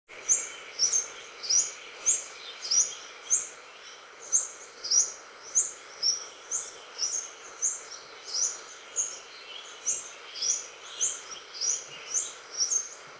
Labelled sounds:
Magnificent Sunbird (Aethopyga magnifica)
- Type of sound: call
- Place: Banica Tributary, Negros Oriental, Central Visayas, Philippines
- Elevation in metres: 460
- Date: 2014-04-30 06:00